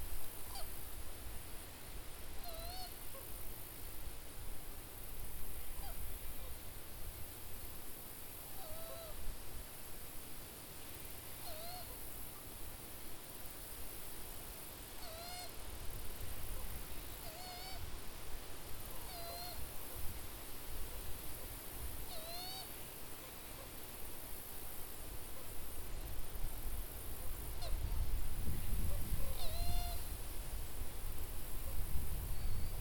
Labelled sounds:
Common Gallinule (Gallinula galeata)